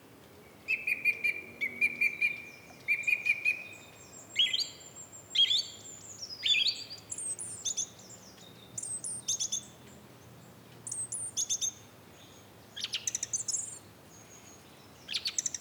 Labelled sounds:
Song Thrush (Turdus philomelos)
- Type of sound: song